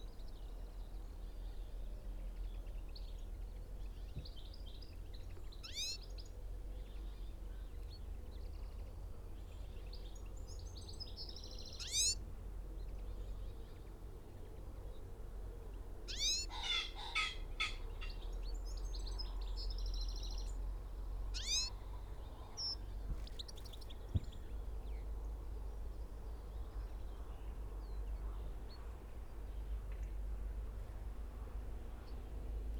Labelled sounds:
European Goldfinch (Carduelis carduelis)